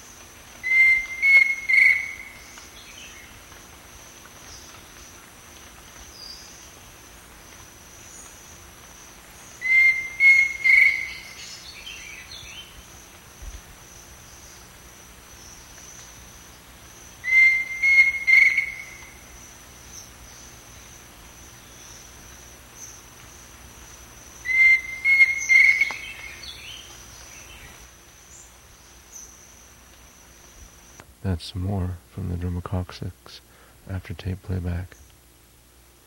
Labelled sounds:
Pheasant Cuckoo (Dromococcyx phasianellus)
- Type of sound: song